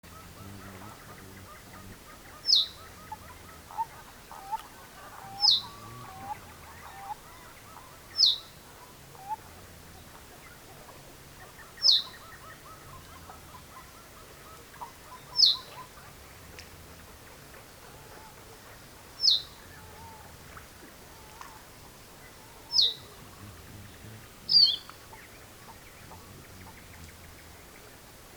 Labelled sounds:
Common Reed Bunting (Emberiza schoeniclus)
- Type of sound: call, song
- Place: Gornomariyskiy Rayon, Mari El Republic, Russian Federation
- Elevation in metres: 60
- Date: 2018-05-12 05:30